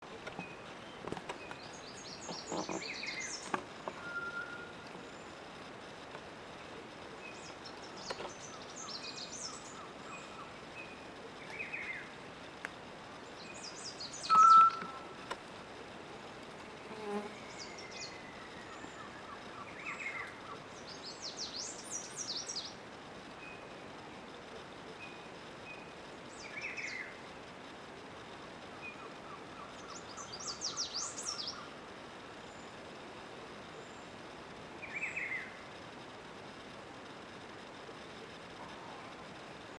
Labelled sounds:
Chestnut-capped Warbler (Basileuterus delattrii)
- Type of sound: song
- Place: Parque Nacional Montecristo, Metapan, Santa Ana, El Salvador
- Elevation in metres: 800
- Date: 2013-05-19 06:32